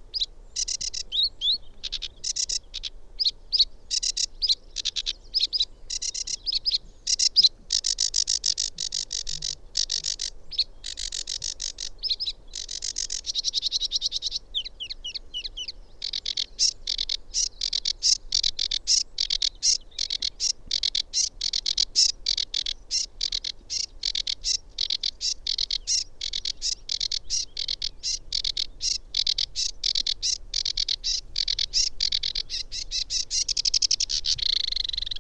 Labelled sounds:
Sedge Warbler (Acrocephalus schoenobaenus)